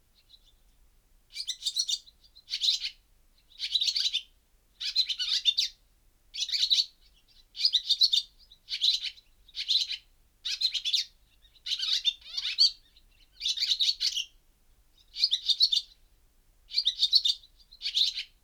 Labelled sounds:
Barn Swallow (Hirundo rustica)
- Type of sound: song